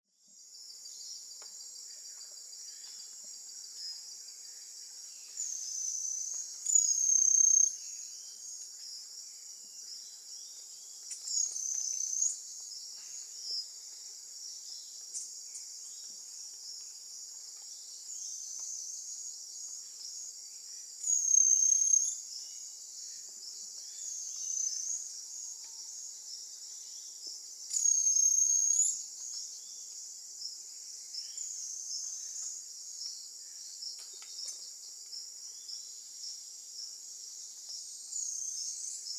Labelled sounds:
Golden-crowned Spadebill (Platyrinchus coronatus)
- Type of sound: song
- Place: ARCC, Madre de Dios, Peru
- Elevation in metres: 240
- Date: 2013-03-01 08:31